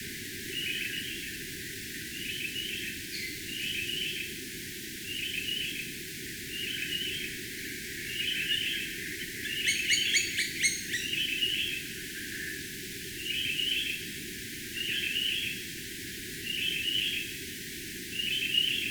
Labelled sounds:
Dapple-throat (Arcanator orostruthus)
- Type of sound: song
- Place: Suni camp, Chita Forest, southern Udzungwa Scarp, Tanzania
- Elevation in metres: 1502
- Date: 2019-07-11 18:41
- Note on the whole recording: Volume increase applied using Audacity. Also, applied a Stop band filter. Adult (presumed) song and possible a young (or female) can be heard twice too